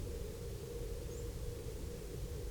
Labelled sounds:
Hawfinch (Coccothraustes coccothraustes)
- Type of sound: nocturnal flight call
- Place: Tjele, Viborg Municipality, Central Denmark Region, Denmark
- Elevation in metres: 10
- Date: 2024-03-06 22:30